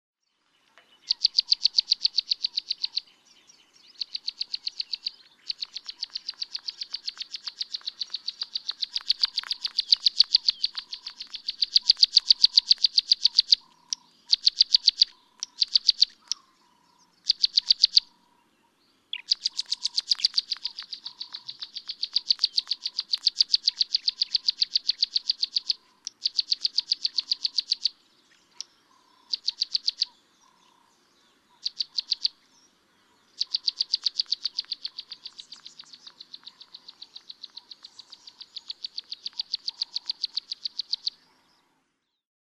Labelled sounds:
Karoo Prinia (Prinia maculosa)
- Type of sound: song
- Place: Paarl Mountain area, Paarl, Western Cape, South Africa
- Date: 2017-09-17 08:00